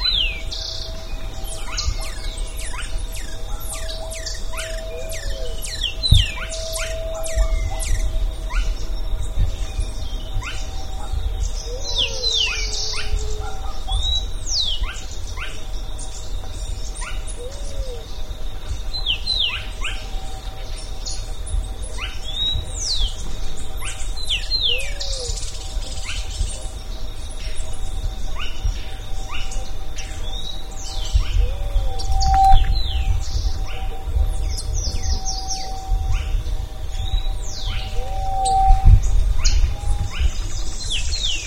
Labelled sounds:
Blackish Tapaculo (Scytalopus latrans)
- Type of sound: song